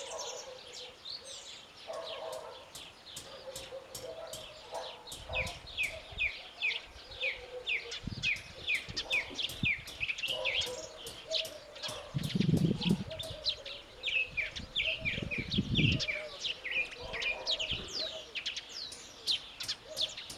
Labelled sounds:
Song Thrush (Turdus philomelos)
- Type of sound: song